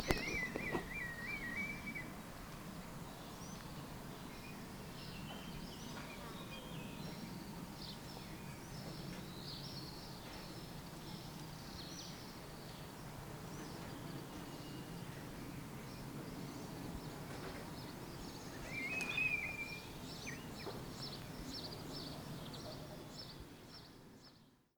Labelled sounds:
Red Kite (Milvus milvus)
- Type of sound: call
- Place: Baden-Württemberg (near Eberdingen), Stuttgart, Baden-Württemberg, Germany
- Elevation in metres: 360
- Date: 2017-05-28 08:30